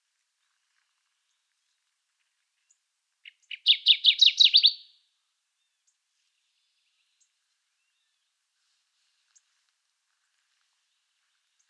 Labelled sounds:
Kirtland's Warbler (Setophaga kirtlandii)
- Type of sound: song